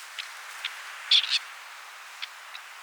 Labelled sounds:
Grey Partridge (Perdix perdix)
- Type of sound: call
- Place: Gedser Odde, Gedser Point, most southern point of Scandinavia, Denmark
- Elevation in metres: 8
- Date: 2014-04-17 05:22
- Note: Two types of calls present - but very short sequence - first a fast "quid-quid" then the typical harsh call. The species is possible extinct from the area but hunters have re-introduced the species (though not sure if it is the same subspecies - likely not). The call as I have understood is part of or very like the song so not sure what to put here (call or song)